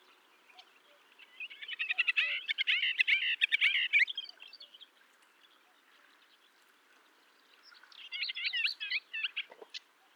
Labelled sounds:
Booted Warbler (Iduna caligata)
- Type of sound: call, song
- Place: Korgalzhyn nature reserve, Aqmola province, Kazakhstan
- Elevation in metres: 330
- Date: 2009-05-18 08:30